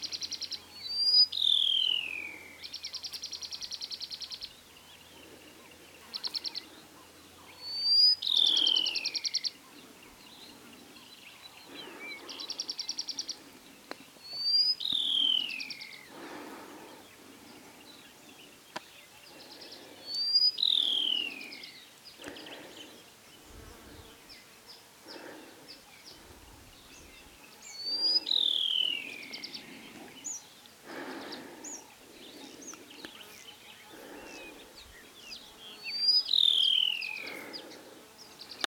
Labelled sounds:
African Rock Pipit (Anthus crenatus)
- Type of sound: song
- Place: Somerset East, Western District, Eastern Cape, South Africa
- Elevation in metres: 600
- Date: 2014-10-18 07:00